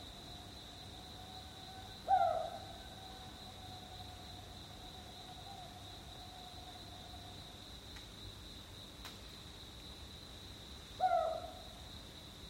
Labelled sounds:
Collared Scops Owl (Otus lettia)
- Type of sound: song
- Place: Taizhou Shi, Zhejiang Sheng, China
- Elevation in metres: 0
- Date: 2020-09-08 22:00